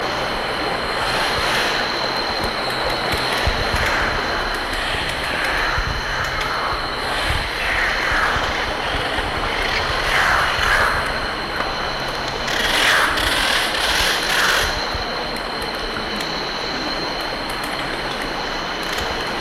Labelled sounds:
Oilbird (Steatornis caripensis)
- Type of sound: call
- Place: Caripe area, Monagas, Venezuela
- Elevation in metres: 900
- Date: 1995-01-21 19:30
- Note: ID certainty 100%. (Archiv. tape 15 side A track 28 seq. B)